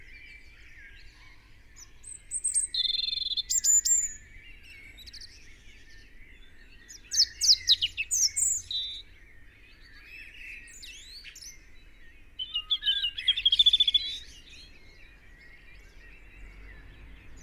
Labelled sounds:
European Robin (Erithacus rubecula)
- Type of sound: song
- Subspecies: melophilus
- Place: Ryedale District, (near Helperthorpe), North Yorkshire, England, United Kingdom
- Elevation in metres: 80
- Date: 2019-04-10 05:33